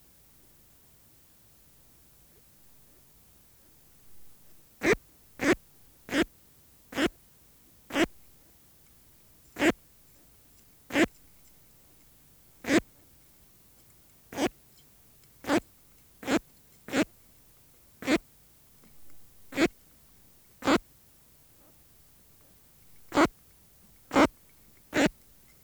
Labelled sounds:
Poecilimon luschani
- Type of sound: calling song